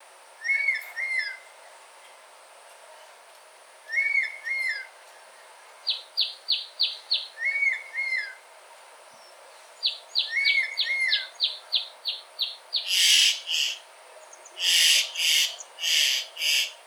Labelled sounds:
Eurasian Jay (Garrulus glandarius)
- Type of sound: call, imitation
- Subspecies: leucotis
- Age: adult
- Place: Pong Nam Ron (near Mon Pin), Fang District, Chiang Mai, Thailand
- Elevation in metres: 550
- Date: 2024-01-25 10:43
- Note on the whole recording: Imitation of Crested Serpent-Eagle and then back to call